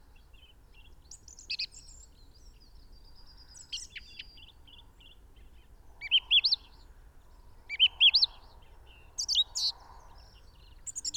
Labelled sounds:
Song Thrush (Turdus philomelos)
- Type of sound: song